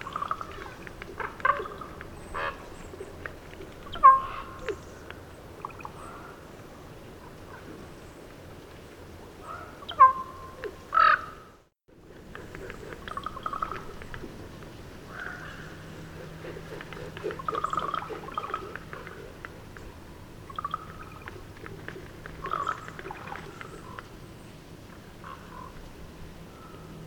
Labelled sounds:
Northern Raven (Corvus corax)
- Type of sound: call